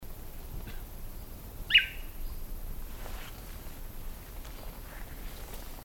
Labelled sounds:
Blue Manakin (Chiroxiphia caudata)
- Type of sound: call
- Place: Parque Nacional Itatiaia (Hotel Simon), Rio de Janeiro, Brazil
- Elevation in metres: 1080
- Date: 2004-02-25